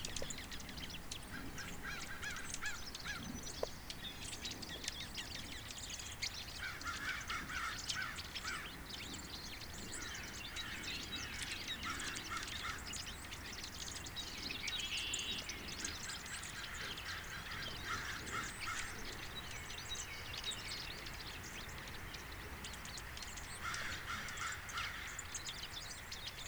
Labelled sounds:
Dark-eyed Junco (Junco hyemalis)
- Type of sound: call
- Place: Upper Moreland Township (near Bryn Athyn), Montgomery County, Pennsylvania, United States
- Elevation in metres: 80
- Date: 2023-03-02 09:56